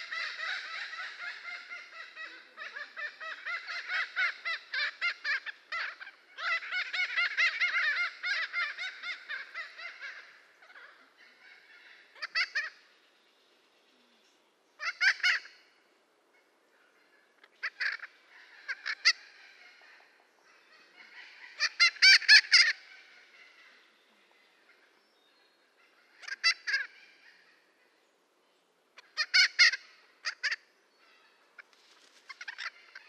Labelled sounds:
Thick-billed Parrot (Rhynchopsitta pachyrhyncha)
- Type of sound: call